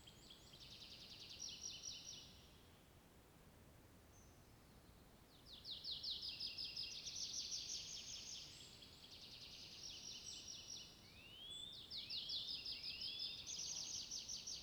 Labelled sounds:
Tree Pipit (Anthus trivialis)
- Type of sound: song